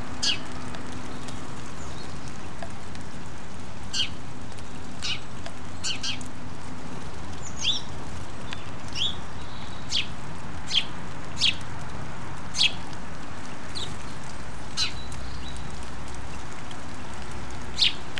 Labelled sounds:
House Sparrow (Passer domesticus)
- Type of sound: call